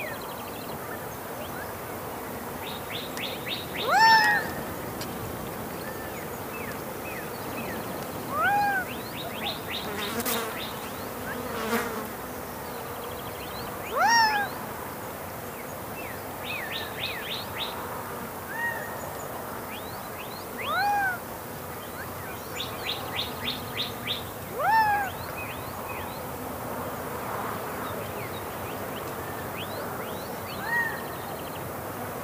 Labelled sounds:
Gambel's Quail (Callipepla gambelii)
- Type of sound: call